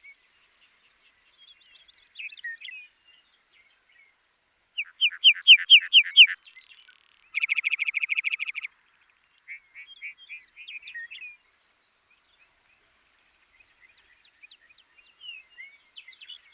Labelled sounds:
Lark Bunting (Calamospiza melanocorys)
- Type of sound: song